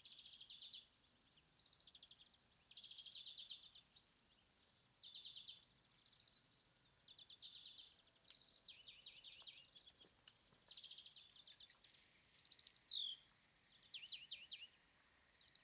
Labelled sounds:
European Greenfinch (Chloris chloris)
- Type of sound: song